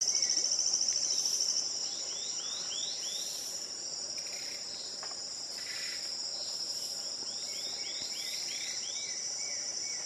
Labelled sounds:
Rose-breasted Chat (Granatellus pelzelni)
- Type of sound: song
- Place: Laguna el peregrino, Caqueta, Colombia
- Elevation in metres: 160
- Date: 2017-03-21 08:46